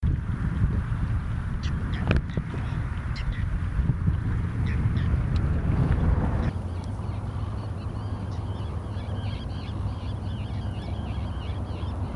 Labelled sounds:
Whiskered Tern (Chlidonias hybrida)
- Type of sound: call
- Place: Zeewolde, Zeewolde, Flevoland, Netherlands
- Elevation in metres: 0
- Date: 2015-05-13 10:43
- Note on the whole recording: a flock of eight birds with numerous Common Terns